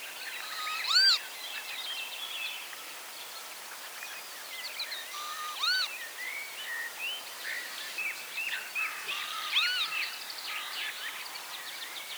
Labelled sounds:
Northern Lapwing (Vanellus vanellus)